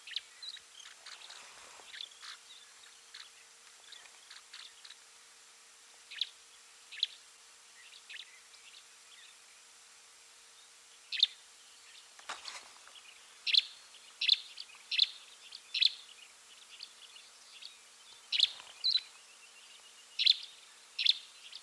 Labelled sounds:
American Grey Flycatcher (Empidonax wrightii)